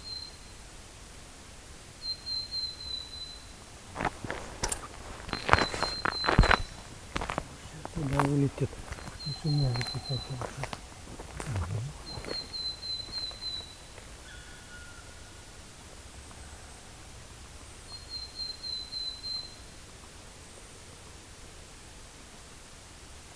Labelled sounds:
Willow Tit (Poecile montanus)
- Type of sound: song